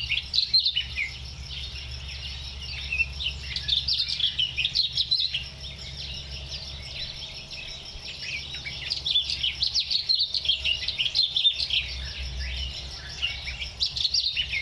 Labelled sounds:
Orange River White-eye (Zosterops pallidus)
- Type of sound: song